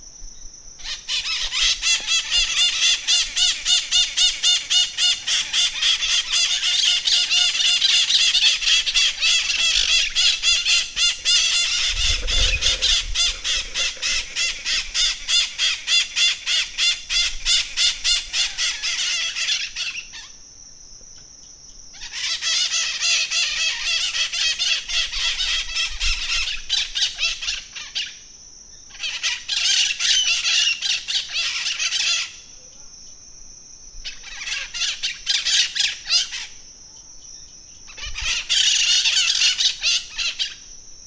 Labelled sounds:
White-eyed Parakeet (Psittacara leucophthalmus)
- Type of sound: call
- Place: Yanayacu Biol. Stat., Cosanga, Provincia de Napo, Ecuador
- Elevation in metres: 2100
- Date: 2009-11-01 10:30